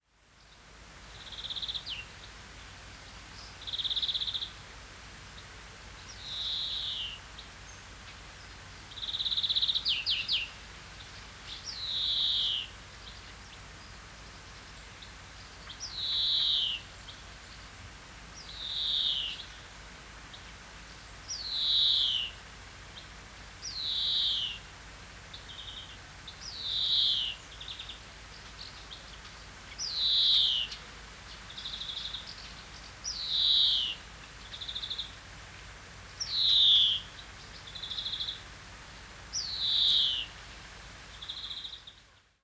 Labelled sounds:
European Greenfinch (Chloris chloris)
- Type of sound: song
- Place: Żwaków Rogatki (near Tychy), Tychy, śląskie, Poland
- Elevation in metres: 240
- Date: 2019-07-09 19:30
- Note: Meadow at the edge of the forest, high pass filter 2400 Hz 6 dB, ZOOM H1